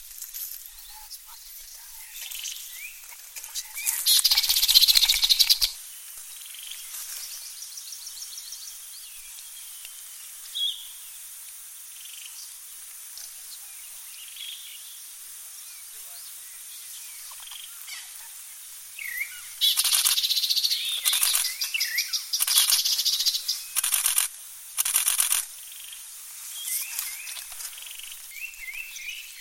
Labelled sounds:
Chestnut-capped Babbler (Timalia pileata)
- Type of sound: call, song
- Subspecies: dictator
- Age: adult
- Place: Tmat Boey, Preah Vihear Province, Cambodia
- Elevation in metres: 70
- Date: 2016-03-25 09:00
- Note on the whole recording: Image